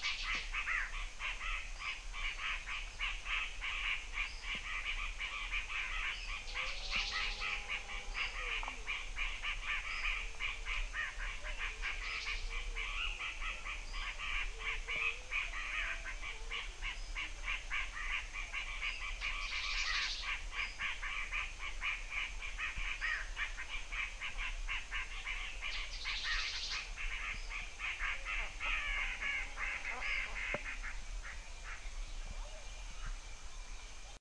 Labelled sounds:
Olive-breasted Greenbul (Arizelocichla kikuyuensis)
- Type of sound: call